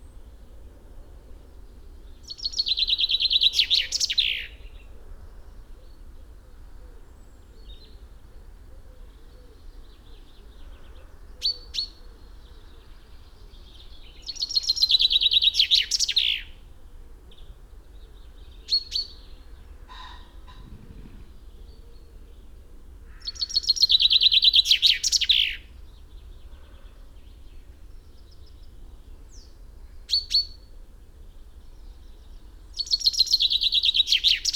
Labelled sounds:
Common Chaffinch (Fringilla coelebs)
- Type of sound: song